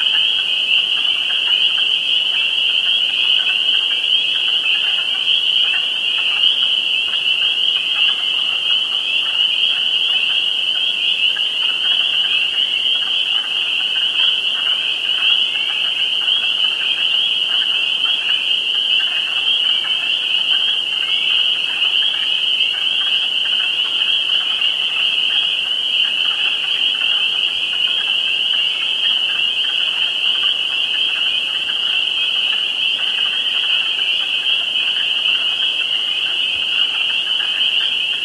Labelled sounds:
Wood Frog (Boreorana sylvatica)
- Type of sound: advertisement call